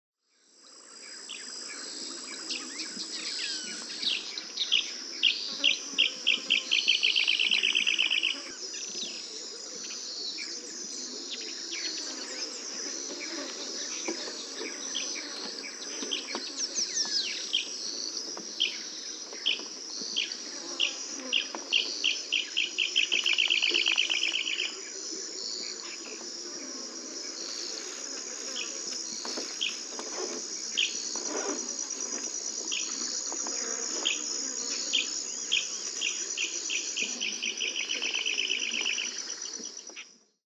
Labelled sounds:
White-winged Swamp Warbler (Bradypterus carpalis)
- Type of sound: song
- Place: Lake Mweru around Chabilikila, Luapula province, Zambia
- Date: 2016-09-18 07:30